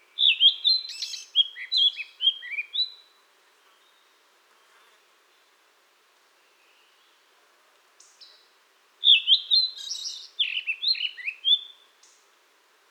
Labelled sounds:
Green-backed Flycatcher (Ficedula elisae)
- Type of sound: song